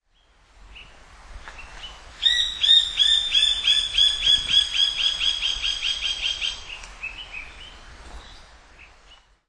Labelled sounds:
Bay Woodpecker (Blythipicus pyrrhotis)
- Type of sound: call, song
- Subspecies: sinensis
- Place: Heyuan, Guangdong, China
- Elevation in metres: 400
- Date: 2013-08-02 07:30